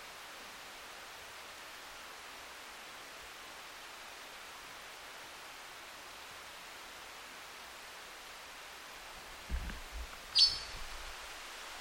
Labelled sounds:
Sri Lanka Blue Magpie (Urocissa ornata)
- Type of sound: call